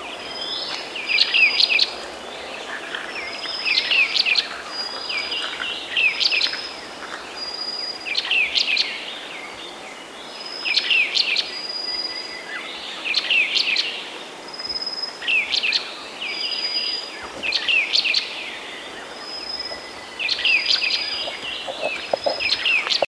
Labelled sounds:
Brown Bullfinch (Pyrrhula nipalensis)
- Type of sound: song